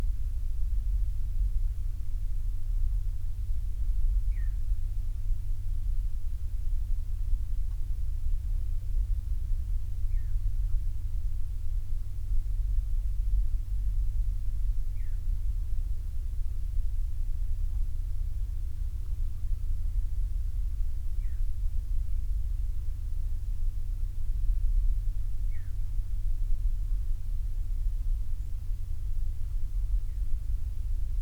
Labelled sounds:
Green Heron (Butorides virescens)
- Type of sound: nocturnal flight call
- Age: adult
- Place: Municipality Of Leamington (near Wheatley), Essex County, Ontario, Canada
- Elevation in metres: 180
- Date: 2023-05-13 02:39